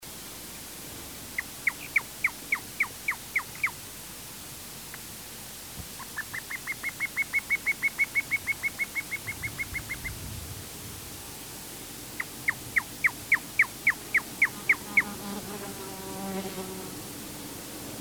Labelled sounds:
Sandy Gallito (Teledromas fuscus)
- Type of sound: duet
- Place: Salta: Tin Tin, PN Los Cardones, Argentina
- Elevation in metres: 2890
- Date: 2017-03-19 11:08
- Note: Last bit of cut XC361143. Presumed female came up and sat next to, slightly lower than the adult male and gave her different song once for every 10-15 male songs. Echinopsis atacamensis cactus forest